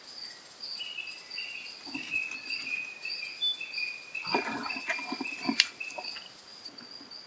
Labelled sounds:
Strong-billed Woodcreeper (Xiphocolaptes promeropirhynchus)
- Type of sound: song
- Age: adult
- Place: Sinop, Cascalheiras - Mato Grosso, Brazil
- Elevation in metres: 340
- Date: 2022-09-18 17:31
- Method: in the hand